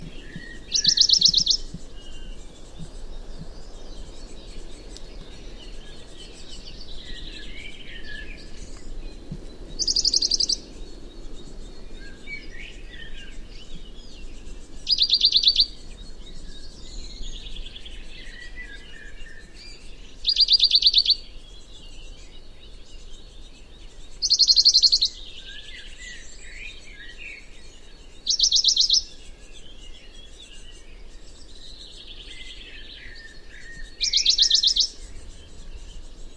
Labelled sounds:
Western Bonelli's Warbler (Phylloscopus bonelli)
- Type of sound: song
- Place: foret de campousy Trévillach, Pyrénées-Orientales, Occitanie, France
- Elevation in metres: 650
- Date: 2017-05-27 11:00